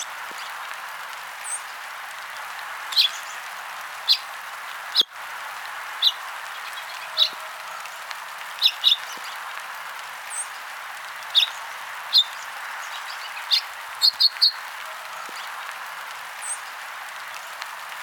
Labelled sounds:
House Finch (Haemorhous mexicanus)
- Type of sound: call
- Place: Swan Lake, Victoria, Vancouver Island, BC, Canada
- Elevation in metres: 10
- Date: 2021-11-18 16:00